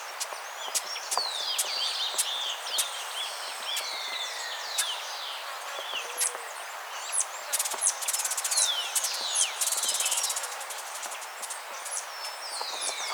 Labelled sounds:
Western Emerald (Chlorostilbon melanorhynchus)
- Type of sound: flight call
- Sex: male
- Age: adult
- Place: Ukuku Rural Lodge, Juntas, Ibague, Tolima, Colombia @ (4.5585, -75.3275), Colombia
- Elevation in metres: 1900
- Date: 2020-02-16 16:00
- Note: calls of a male foraging at a verbena flower